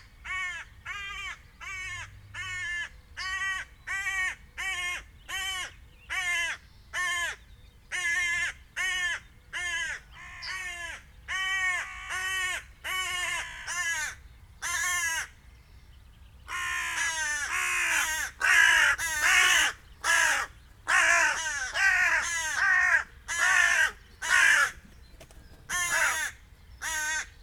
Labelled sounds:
Carrion Crow (Corvus corone)
- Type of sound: call